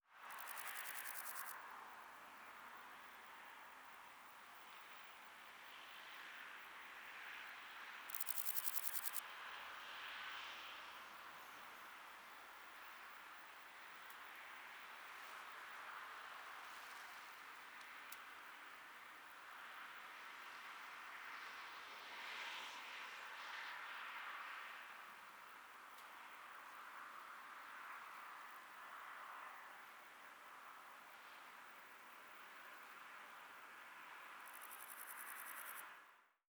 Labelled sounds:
French Grasshopper (Chorthippus saulcyi)
- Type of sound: calling song
- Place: El Pas de la Casa, Encamp, Andorra
- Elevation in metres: 2300
- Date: 2023-08-13 15:10